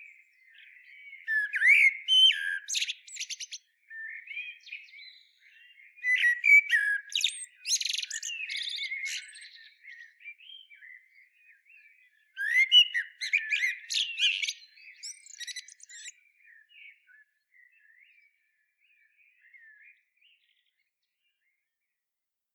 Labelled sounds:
Common Blackbird (Turdus merula)
- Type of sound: song